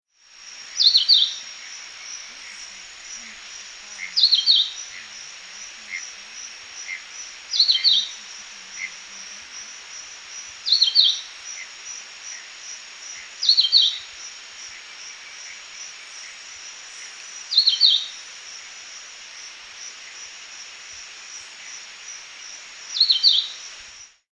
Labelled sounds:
Rufous-naped Greenlet (Pachysylvia semibrunnea)
- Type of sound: song
- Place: Río Claro, Doradal, Antioquia, Colombia
- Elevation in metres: 1500
- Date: 2011-02-04 07:30